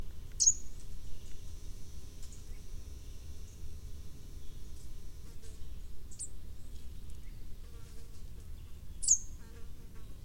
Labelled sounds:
Red Warbler (Cardellina rubra)
- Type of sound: call
- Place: Mex DF entrance Desierto de los Leones, Mexico
- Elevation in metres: 2900
- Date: 2014-02-23 08:00
- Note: adult bird